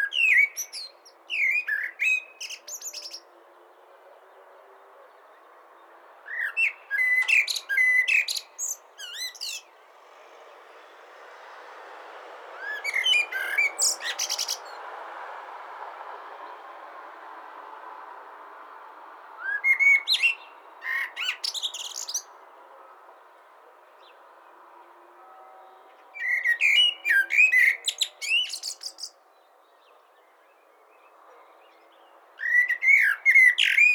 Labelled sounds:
Common Blackbird (Turdus merula)
- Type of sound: song